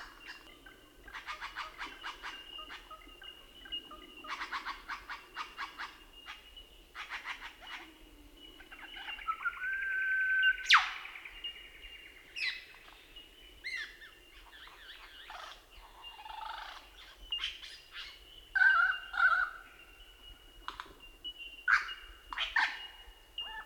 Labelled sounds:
Superb Lyrebird (Menura novaehollandiae)
- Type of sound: song